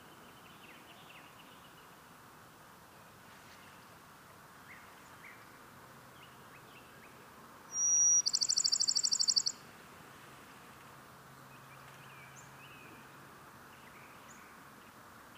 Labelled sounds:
Bachman's Sparrow (Peucaea aestivalis)
- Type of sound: song